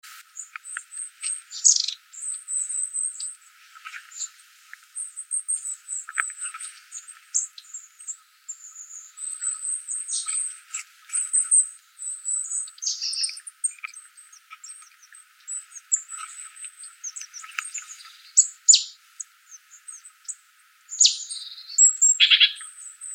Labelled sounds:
Marsh Tit (Poecile palustris)
- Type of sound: alarm call
- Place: East of AWO-Wohnheim, Haunstetten Ost - & here Augsburger Stadtwald, Germany
- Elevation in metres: 500
- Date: 2018-01-11 09:00